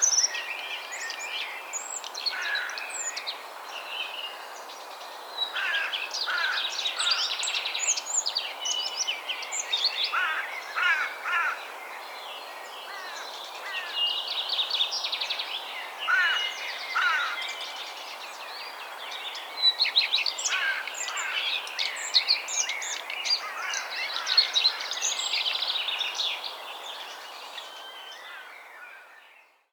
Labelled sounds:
Common Redstart (Phoenicurus phoenicurus)